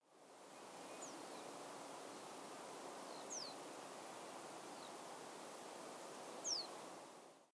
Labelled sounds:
Common Reed Bunting (Emberiza schoeniclus)
- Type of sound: flight call
- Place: Bandar Torkaman, Golestan Province, Iran
- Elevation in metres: -30
- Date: 2019-11-25 11:00